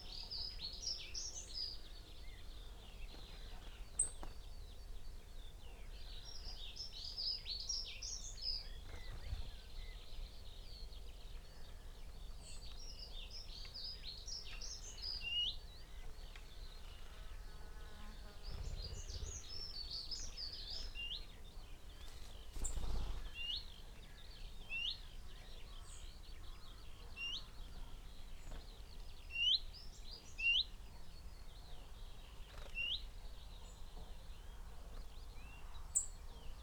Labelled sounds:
Willow Warbler (Phylloscopus trochilus)